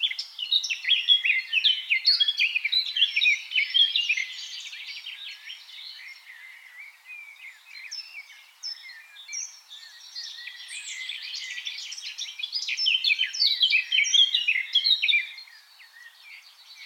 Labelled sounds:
Eurasian Blackcap (Sylvia atricapilla)
- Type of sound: song